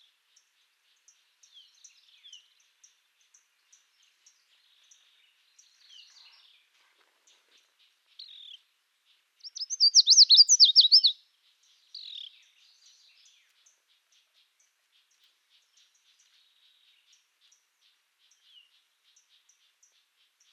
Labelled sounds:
Red-faced Warbler (Cardellina rubrifrons)
- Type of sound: song